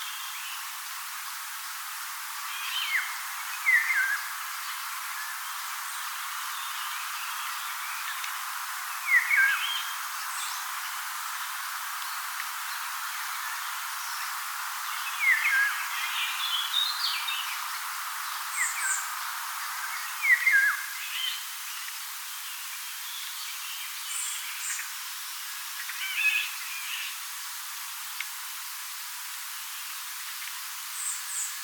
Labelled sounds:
Eurasian Golden Oriole (Oriolus oriolus)
- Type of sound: song